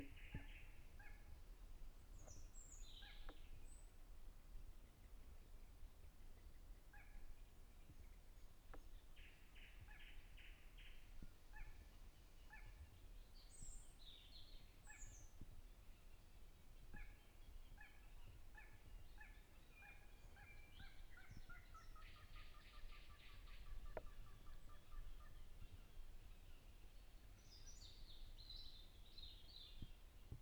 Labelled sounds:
Little Crake (Zapornia parva)
- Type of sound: song
- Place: Uppsala, Uppsala län, Sweden
- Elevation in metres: 10
- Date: 2020-05-30 22:30